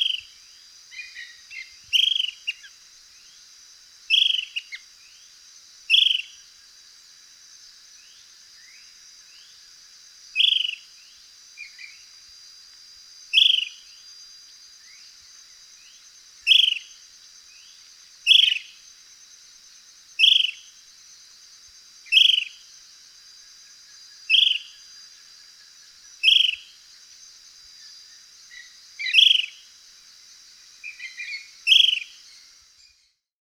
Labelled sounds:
Short-crested Flycatcher (Myiarchus ferox)
- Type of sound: call